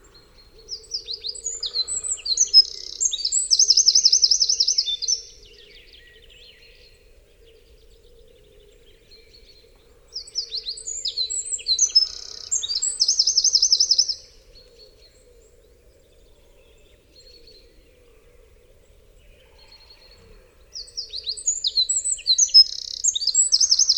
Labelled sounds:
Eurasian Wren (Troglodytes troglodytes)
- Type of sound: song
- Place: Upplanda, Heby, Uppland, Sweden
- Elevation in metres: 50
- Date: 2021-04-08 05:45
- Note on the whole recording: SNR 56dB(A)